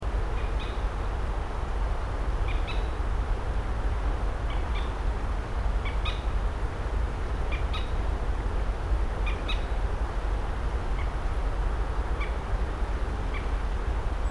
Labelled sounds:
Common Moorhen (Gallinula chloropus)
- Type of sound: call
- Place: Biotopo Foci dell'Avisio (near Località Produttiva I), Provincia di Trento, Trentino-Alto Adige, Italy
- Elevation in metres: 200
- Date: 2018-09-22 09:30